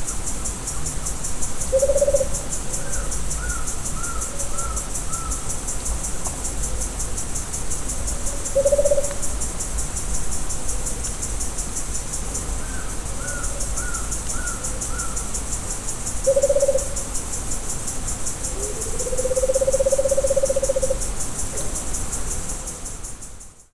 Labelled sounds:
Rufous-capped Motmot (Baryphthengus ruficapillus)